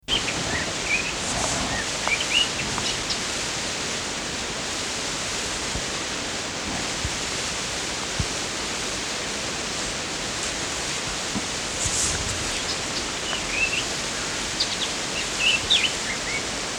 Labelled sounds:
Santa Cruz White-eye (Zosterops sanctaecrucis)
- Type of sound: song
- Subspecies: sanctaecrucis
- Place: near Lata, Nendo, Santa Cruz, Solomon Islands
- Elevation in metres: 100